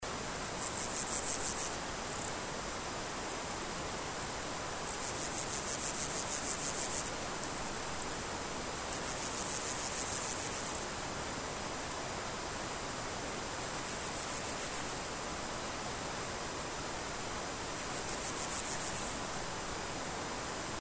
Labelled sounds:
Uhagon's Grasshopper (Omocestus uhagonii)
- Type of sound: song
- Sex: male
- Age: adult
- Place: Sierra Norte (near Manzanares el Real), Madrid, Comunidad de Madrid, Spain
- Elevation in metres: 2100
- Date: 2019-07-14 13:00